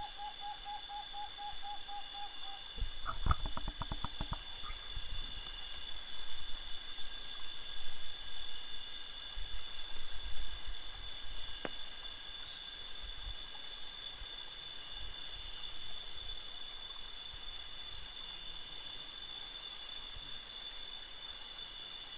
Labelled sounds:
Rufescent Screech Owl (Megascops ingens)
- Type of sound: song